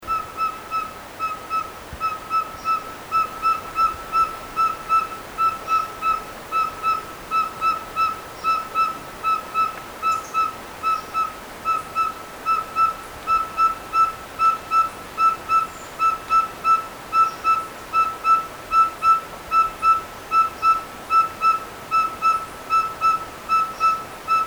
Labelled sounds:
Cloud-forest Pygmy Owl (Glaucidium nubicola)
- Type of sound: song
- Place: Reserva Natural río Ñambí, Vereda el Barro, Altaquer, Barbacoas, Nariño., Colombia
- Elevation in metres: 1400
- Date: 2017-07-31 10:30